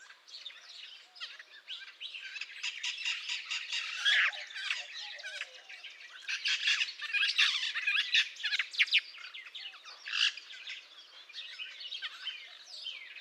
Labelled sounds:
White-fronted Amazon (Amazona albifrons)
- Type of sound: call